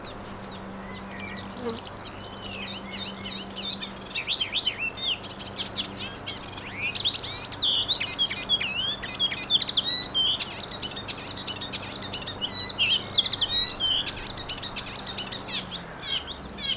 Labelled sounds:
Icterine Warbler (Hippolais icterina)
- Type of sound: song
- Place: Gedser, Gedser bird observatory and ringing station (GFU), Denmark
- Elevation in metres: 5
- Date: 2016-06-04 13:00